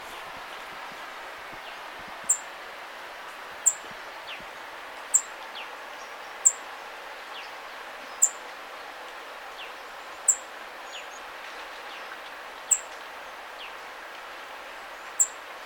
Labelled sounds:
African Pygmy Kingfisher (Ispidina picta)
- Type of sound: call
- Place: North Shewa, Amhara, Ethiopia
- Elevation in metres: 1300
- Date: 2019-10-25 13:00
- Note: ZOOM H5 Handy Recorder. High Pass Filter applied with Audacity Pictures turned out to be no good of the bird sitting in a tree along Jemma River